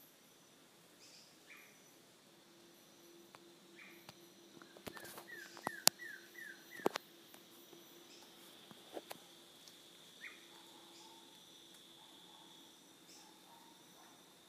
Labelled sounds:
White-bearded Antshrike (Biatas nigropectus)
- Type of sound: song